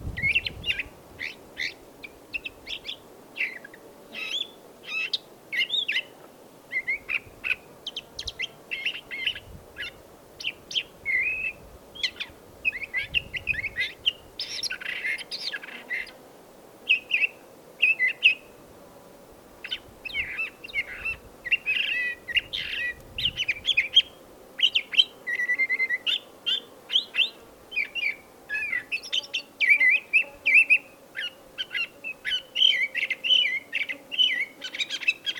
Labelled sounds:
Crissal Thrasher (Toxostoma crissale)
- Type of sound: song